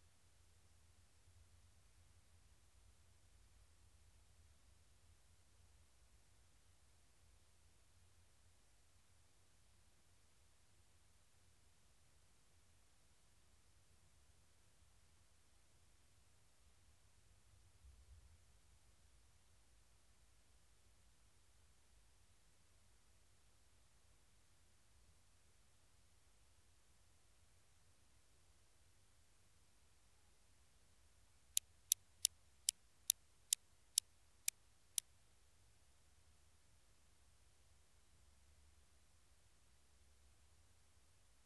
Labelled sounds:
Large Marsh Grasshopper (Stethophyma grossum)
- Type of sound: calling song